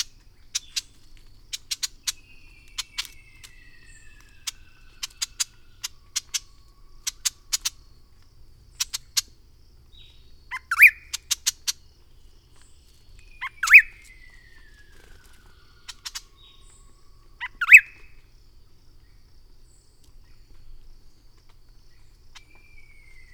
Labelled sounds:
Long-billed Wren (Cantorchilus longirostris)